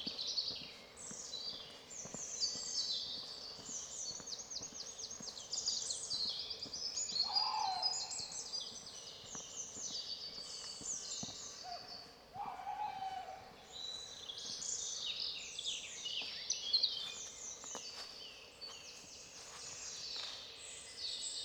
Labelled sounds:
Tawny Owl (Strix aluco)
- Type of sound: song